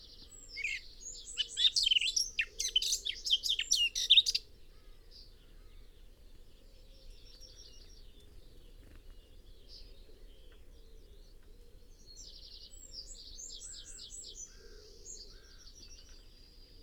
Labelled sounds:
Eurasian Blackcap (Sylvia atricapilla)
- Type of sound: song
- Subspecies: atricapilla
- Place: Ryedale District (near Helperthorpe), North Yorkshire, England, United Kingdom
- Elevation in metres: 80
- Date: 2018-07-09 05:15